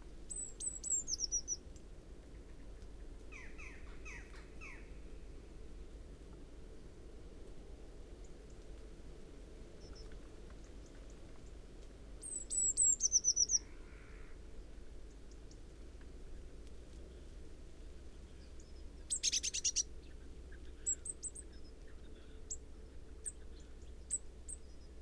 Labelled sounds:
Eurasian Blue Tit (Cyanistes caeruleus)
- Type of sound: call